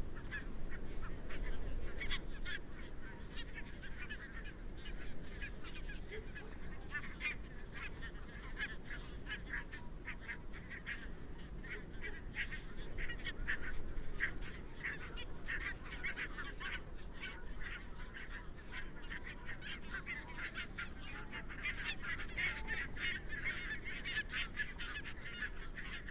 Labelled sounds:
Barnacle Goose (Branta leucopsis)